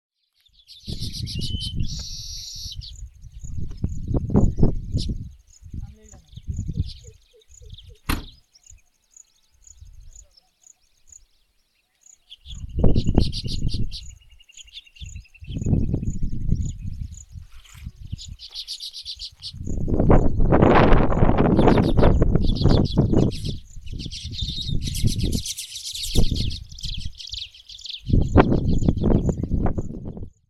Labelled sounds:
Baya Weaver (Ploceus philippinus)
- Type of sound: call
- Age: adult
- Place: Kanad, Bhavnagar, Gujarat, India
- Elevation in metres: 90
- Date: 2021-07-04 16:30